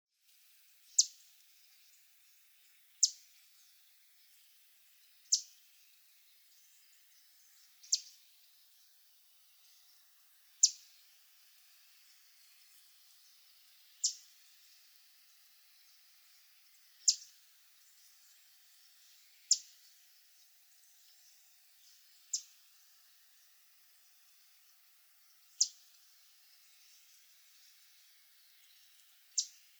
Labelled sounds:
Grace's Warbler (Setophaga graciae)
- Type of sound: call
- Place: Greenwood Cemetery, San Diego, California, United States
- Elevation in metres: 50
- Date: 2012-12-08 09:45
- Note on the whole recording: vagrant wintering bird in pines, park-like city cemetery